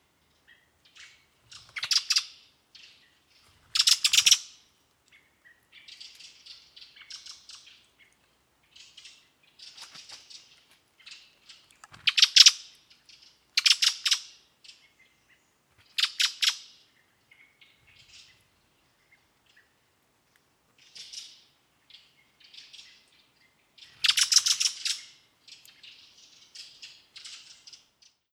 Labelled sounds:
Redwing (Turdus iliacus)
- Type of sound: call
- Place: Stor-Bränntjärnmyran, Vindeln Municipality, Västerbottens län, Sweden
- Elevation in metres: 220
- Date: 2021-09-29 06:00